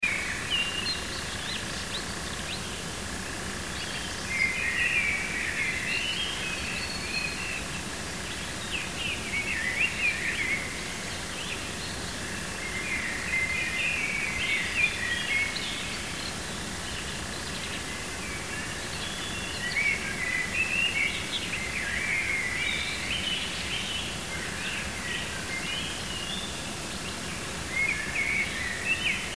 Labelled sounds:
European Nightjar (Caprimulgus europaeus)
- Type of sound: song
- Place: Tärnan, Uppland, Sweden
- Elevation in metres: 50
- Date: 2008-06-16 2:00